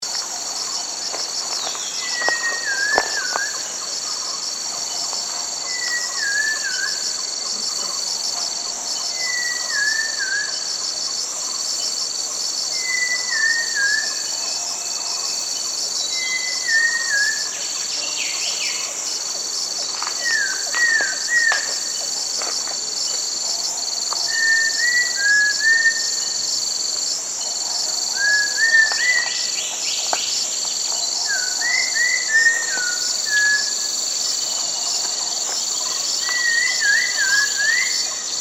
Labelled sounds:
Rufous-tailed Shama (Copsychus pyrropygus)
- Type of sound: song
- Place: Sabah: "Borneo Rainforest Lodge", 64 km W Lahad Datu, Borneo, Malaysia
- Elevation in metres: 290
- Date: 1996-07-31